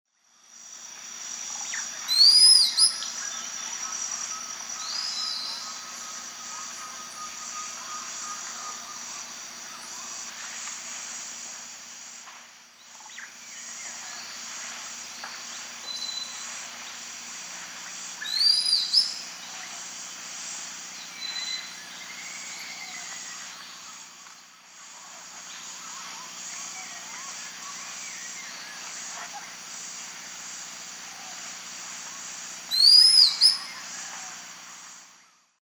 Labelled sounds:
Double-toothed Kite (Harpagus bidentatus)
- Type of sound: call
- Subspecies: bidentatus
- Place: Sucumbíos: 'La Selva Jungle Lodge', n bank Río Napo, Ecuador
- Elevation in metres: 220